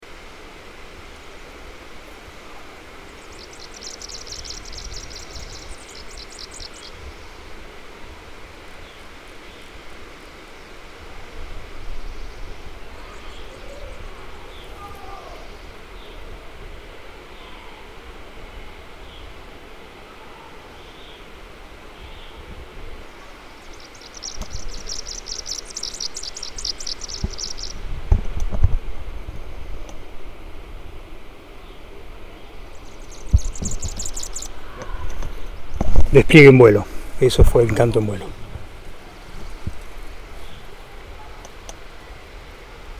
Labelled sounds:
Greater Yellow Finch (Sicalis auriventris)
- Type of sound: song
- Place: Cerro La Ventana (Los Piletones), Serranía de Ventania, Pdo. Tornquist, Pcia. Bs. As., Argentina
- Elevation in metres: 600
- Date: 2016-11-04 10:00